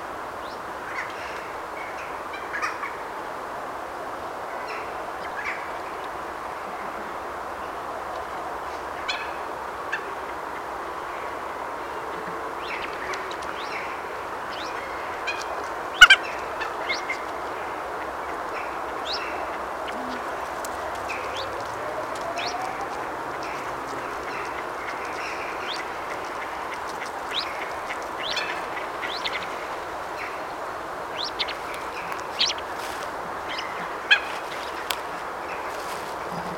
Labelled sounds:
Mandarin Duck (Aix galericulata)
- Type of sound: song